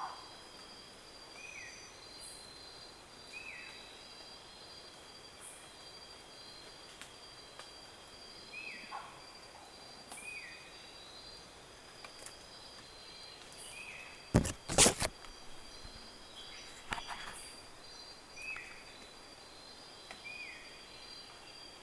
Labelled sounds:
Spotted Wood Kingfisher (Actenoides lindsayi)
- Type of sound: call